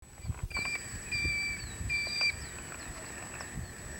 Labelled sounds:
Whistling Heron (Syrigma sibilatrix)
- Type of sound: song
- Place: RPPN Pontal da Barra - Pelotas, Rio Grande do Sul, Brazil
- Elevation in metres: 0
- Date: 2007-12-02 07:30